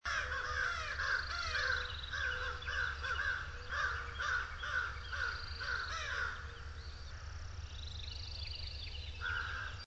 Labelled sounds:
Pine Warbler (Setophaga pinus)
- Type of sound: song
- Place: Georgia (near Newton), Baker County, Georgia, United States
- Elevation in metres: 50
- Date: 2016-05-28 07:00
- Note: Recorded autonomously in a young longleaf pine stand near mature longleaf and fields